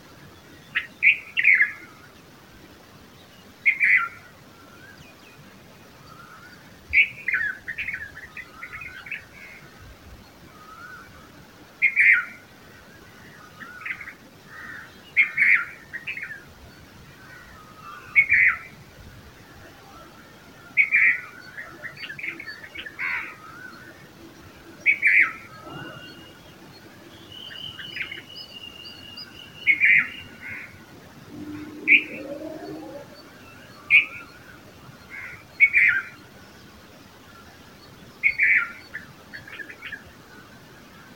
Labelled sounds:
Red-vented Bulbul (Pycnonotus cafer)